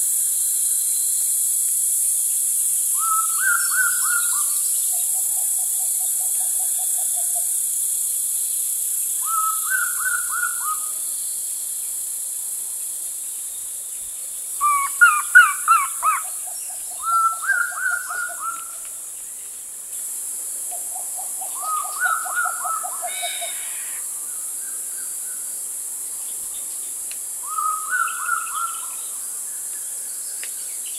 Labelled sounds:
Coquerel's Coua (Coua coquereli)
- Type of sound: song